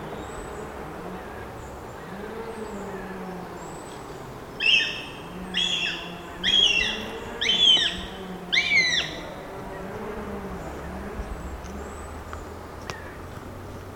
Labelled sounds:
Northern Goshawk (Accipiter gentilis)